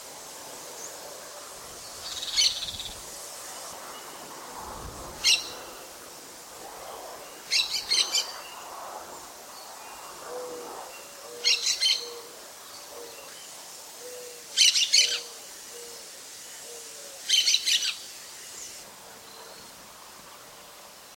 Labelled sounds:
Yellow-chevroned Parakeet (Brotogeris chiriri)
- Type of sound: call